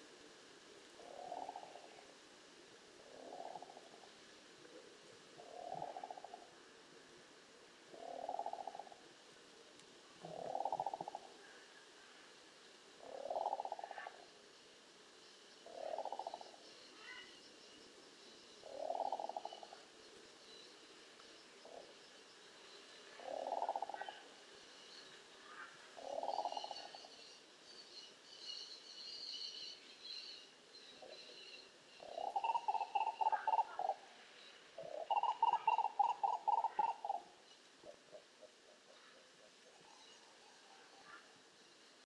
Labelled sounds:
Green Ibis (Mesembrinibis cayennensis)
- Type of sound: call